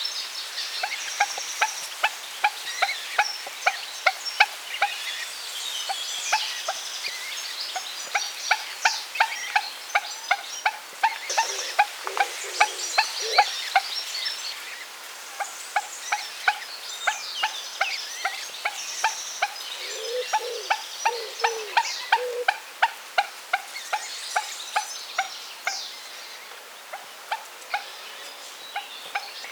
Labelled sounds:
Common Moorhen (Gallinula chloropus)
- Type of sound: call
- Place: Lattes, Hérault, Languedoc-Roussillon Midi-Pyrénées, France
- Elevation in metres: 0
- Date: 2017-05-28 09:00